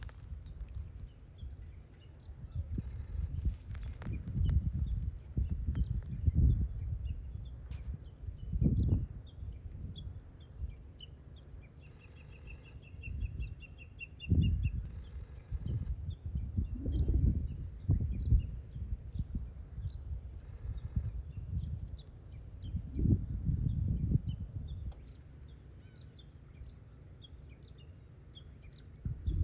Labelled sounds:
Tickell's Leaf Warbler (Phylloscopus affinis)
- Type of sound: call
- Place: Hegura Island, Japan
- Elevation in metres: 10
- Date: 2023-04-29 07:00
- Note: Bird was seen feeding on small insects in bushes, sometimes sitting on top of the bush calling and singing (I will upload song recording as well)